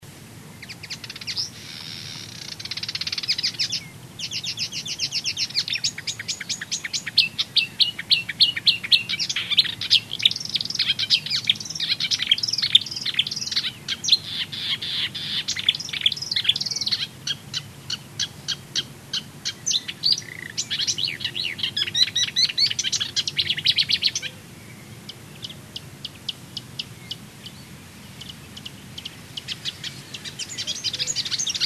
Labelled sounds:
Marsh Warbler (Acrocephalus palustris)
- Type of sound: song
- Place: Porsemosen, Denmark
- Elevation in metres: 60
- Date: 2008-06-18 18:57